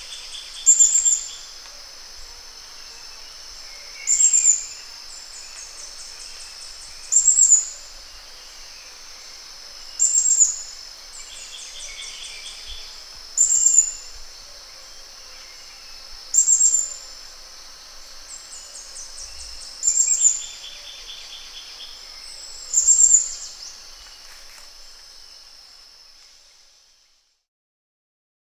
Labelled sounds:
Philippine Hanging Parrot (Loriculus philippensis)
- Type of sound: call